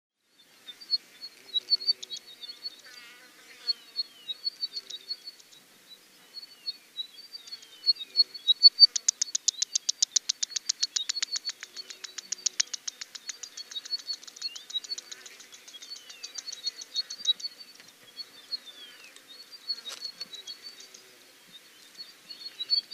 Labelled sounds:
Cloud Cisticola (Cisticola textrix)
- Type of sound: song
- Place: Bontebok National Park, Swellendam, Western Cape, South Africa
- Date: 2017-09-29 09:30